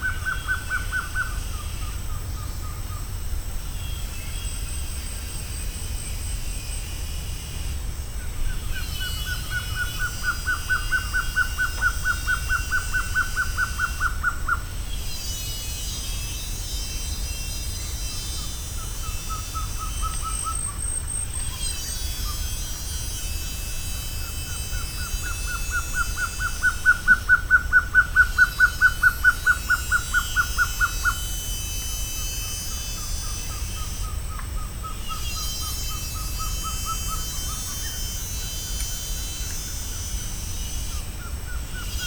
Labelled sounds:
Gartered Trogon (Trogon caligatus)
- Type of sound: song